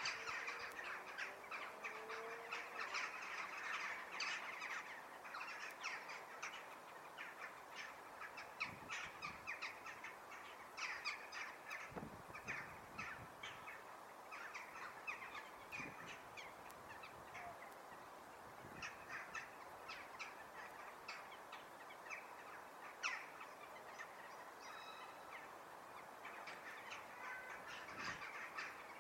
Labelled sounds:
Western Jackdaw (Coloeus monedula)